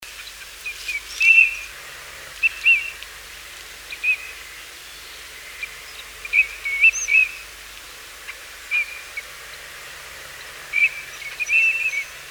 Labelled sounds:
Eurasian Teal (Anas crecca)
- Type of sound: song
- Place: Raszyn (near Falenty), Pruszków County, Mazowieckie, Poland
- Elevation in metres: 110
- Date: 2012-11-25 15:30